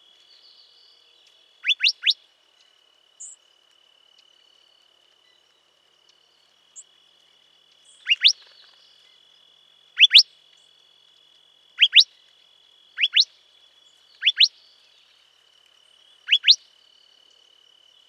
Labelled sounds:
Curve-billed Thrasher (Toxostoma curvirostre)
- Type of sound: call